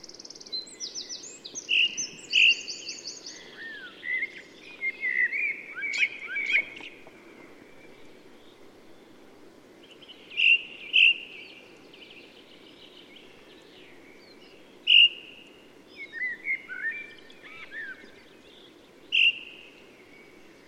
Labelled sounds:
Ring Ouzel (Turdus torquatus)
- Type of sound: song
- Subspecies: alpestris
- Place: Malá Morava, Šumperk District, Olomouc Region, Czech Republic
- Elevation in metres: 1250
- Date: 2015-05-09 19:30
- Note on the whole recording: Old spruce forest in Kralicky Sneznik Mts., strong wind in the background